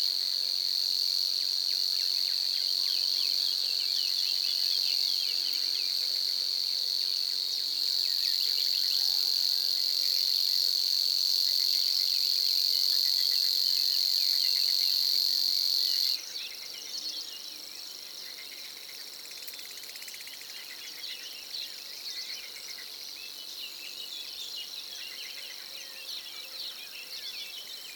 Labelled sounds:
Savi's Warbler (Locustella luscinioides)